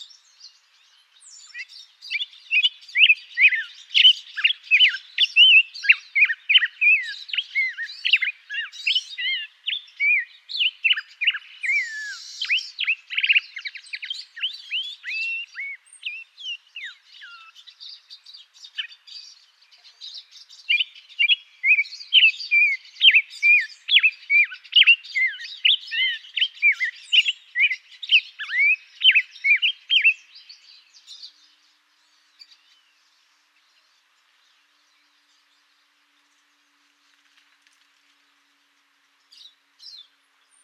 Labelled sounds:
Black-headed Grosbeak (Pheucticus melanocephalus)